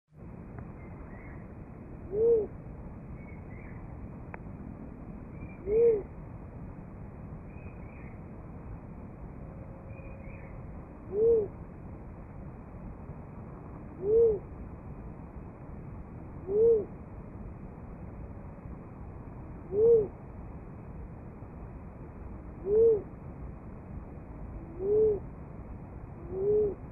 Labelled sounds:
Barred Cuckoo-Dove (Macropygia unchall)
- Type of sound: call
- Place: Kechuperi, West Sikkim, Sikkim, India
- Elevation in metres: 2200
- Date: 2017-06-01 07:41